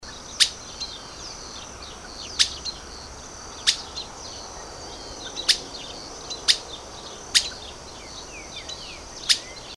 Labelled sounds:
Streaked Flycatcher (Myiodynastes maculatus)
- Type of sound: call
- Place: Monte Alegre do Sul, Sao Paulo State, Brazil
- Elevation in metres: 748